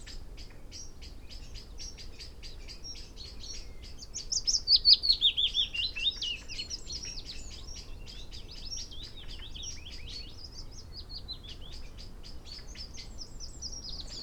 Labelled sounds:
Willow Warbler (Phylloscopus trochilus)
- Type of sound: song